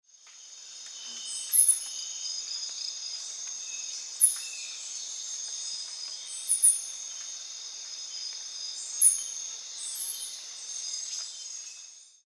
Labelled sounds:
Tawny-crested Tanager (Tachyphonus delatrii)
- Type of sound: call
- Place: Esmeraldas: Awacachi Biological Corridor, Río Bogotá area, Ecuador
- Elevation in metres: 100